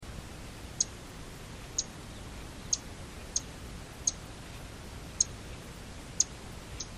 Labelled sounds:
Tropical Parula (Setophaga pitiayumi)
- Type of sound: call
- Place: Banhado do Maçarico region, Rio Grande, Rio Grande do Sul, Brazil
- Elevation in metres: 2
- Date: 2011-07-11 9:00
- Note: In tall shrubs amidst grasslands and wetlands